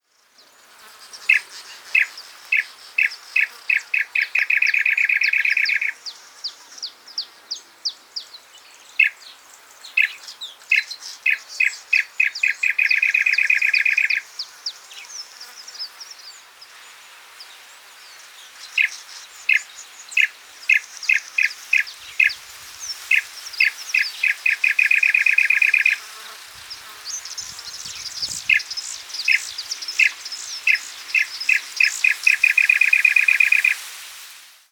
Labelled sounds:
Little Rush Warbler (Bradypterus baboecala)
- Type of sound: song
- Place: Malmesbury, West Coast DC, Western Cape, South Africa
- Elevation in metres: 40
- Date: 2015-10-23 11:00